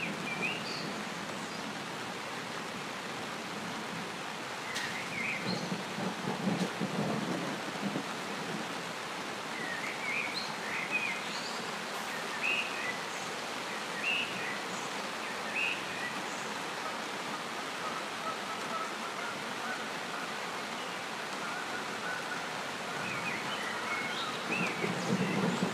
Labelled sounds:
Common Blackbird (Turdus merula)
- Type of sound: song